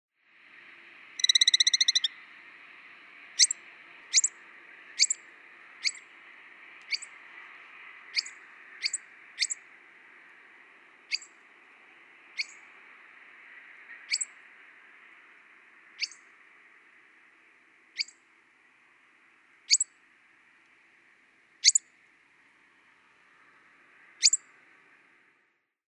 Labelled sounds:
Henderson's Ground Jay (Podoces hendersoni)
- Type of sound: call
- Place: Semi-desert west of Golmud, Qinghai, China
- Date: 2019-07-18 07:30